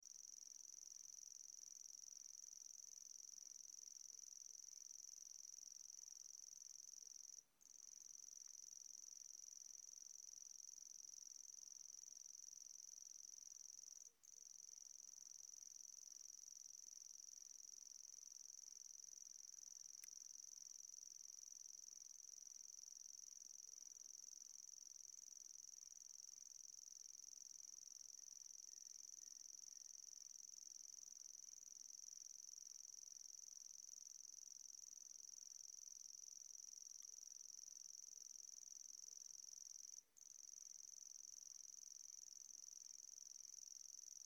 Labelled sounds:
Common Grasshopper Warbler (Locustella naevia)
- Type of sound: song
- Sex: male
- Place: Neretas pagasts, Nereta Municipality, Latvia
- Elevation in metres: 100
- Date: 2016-05-07 23:00